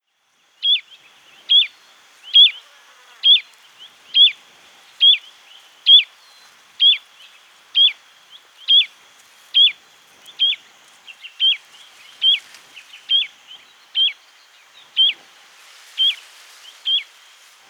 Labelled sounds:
Hill Prinia (Prinia superciliaris)
- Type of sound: song
- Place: Phu Chi Dao, Wiang Kaen District, Chiang Rai, Thailand
- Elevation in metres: 1600
- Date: 2023-12-17 12:31